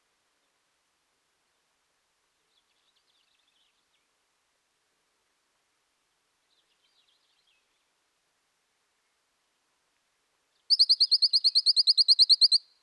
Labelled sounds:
Pleske's Ground Jay (Podoces pleskei)